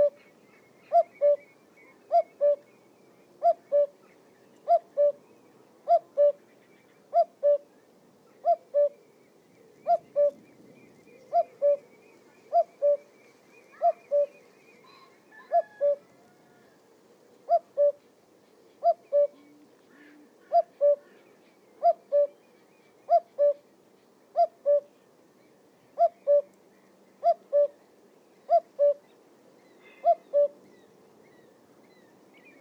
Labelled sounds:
Common Cuckoo (Cuculus canorus)
- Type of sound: song